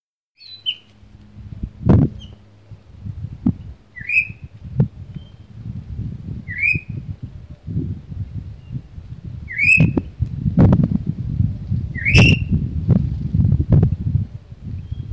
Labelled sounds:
Micronesian Starling (Aplonis opaca)
- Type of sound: call
- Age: juvenile
- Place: Yigo, Micronesia
- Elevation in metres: 160
- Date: 2017-04-24 15:00